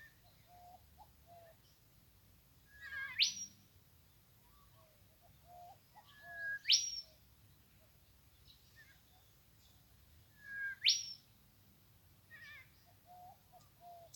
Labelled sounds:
Rufous Whistler (Pachycephala rufiventris)
- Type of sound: song